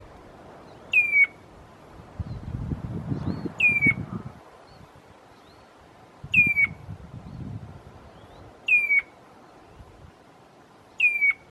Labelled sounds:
Tawny Antpitta (Grallaria quitensis)
- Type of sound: song
- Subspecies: alticola
- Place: PNN Sumapáz, laguna de Chisacá, Colombia
- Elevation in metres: 3700
- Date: 2016-09-23 09:30